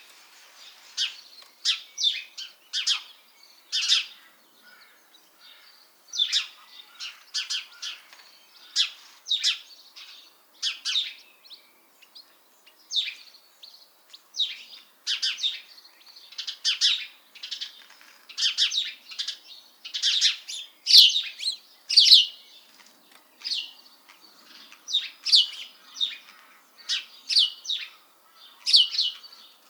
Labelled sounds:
House Sparrow (Passer domesticus)
- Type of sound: song